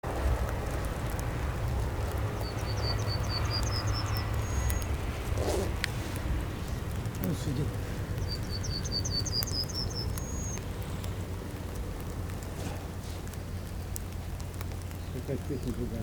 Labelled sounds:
Yellowhammer (Emberiza citrinella)
- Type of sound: song
- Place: Volskiy rayon, Saratovskaya oblast', Russian Federation
- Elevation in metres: 180
- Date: 2017-04-17 12:00